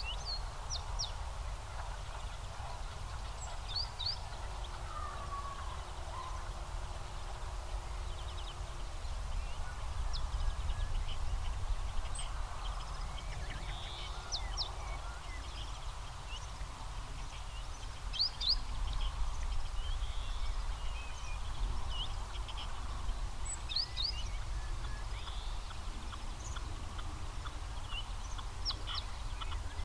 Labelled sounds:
Great Tit (Parus major)
- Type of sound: call